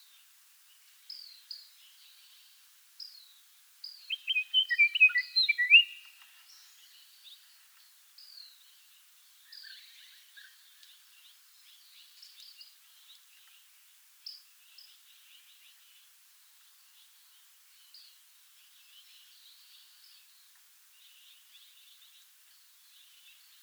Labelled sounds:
Scott's Oriole (Icterus parisorum)
- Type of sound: song